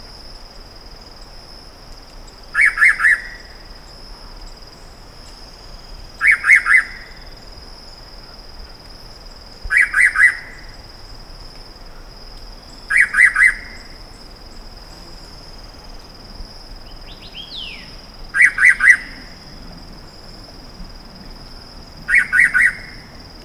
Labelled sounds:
Taiwan Scimitar Babbler (Pomatorhinus musicus)
- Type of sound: song
- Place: Wulai District, New Taipei City, Taiwan
- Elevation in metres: 400
- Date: 2015-11-12 08:00